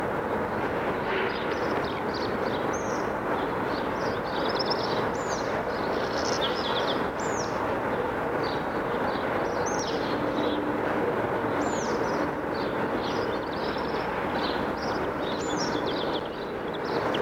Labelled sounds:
European Crested Tit (Lophophanes cristatus)
- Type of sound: flight call
- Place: Plaça Vila VNG - Catalunya, Spain
- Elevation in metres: 20
- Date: 2022-04-14 07:19